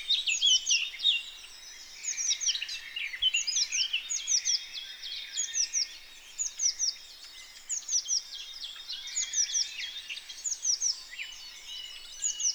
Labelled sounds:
Eurasian Blue Tit (Cyanistes caeruleus)